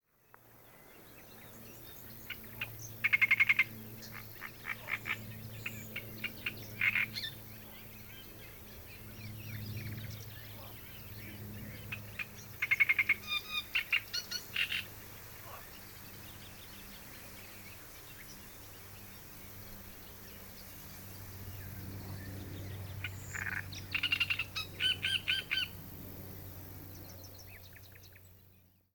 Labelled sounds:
Great Reed Warbler (Acrocephalus arundinaceus)
- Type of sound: song
- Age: adult
- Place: La Puye, Vienne, Poitou-Charentes, France
- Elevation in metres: 110
- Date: 2011-06-06 09:30